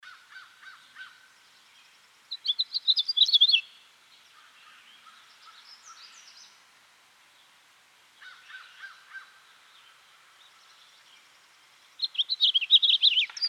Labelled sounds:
House Finch (Haemorhous mexicanus)
- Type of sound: song
- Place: Greenock Ave, North Plainfield, Somerset County, New Jersey, United States
- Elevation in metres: 40
- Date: 2000-05-16 15:45